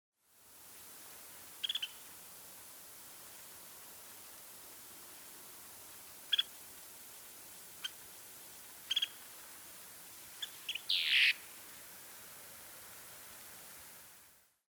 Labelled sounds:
Snow Bunting (Plectrophenax nivalis)
- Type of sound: flight call
- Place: Forest Road 152 area, off of Gunflint Trail, Superior National Forest (near Grand Marais), Cook County, Minnesota, United States
- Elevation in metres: 550
- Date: 2014-10-27 09:42
- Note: pair, flight from nearby, landing on dirt road, last call as second bird landed by first bird